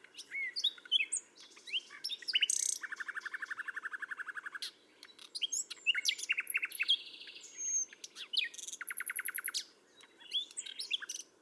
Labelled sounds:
Common Nightingale (Luscinia megarhynchos)
- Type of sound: song